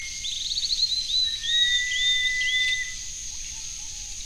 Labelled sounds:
Brown Jacamar (Brachygalba lugubris)
- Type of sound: song
- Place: Carajás, Salobo area, Pará, Brazil
- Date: 2005-01-14 13:00
- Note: ID certainty 100%. (Archiv. tape 354 side A track 26 seq. B)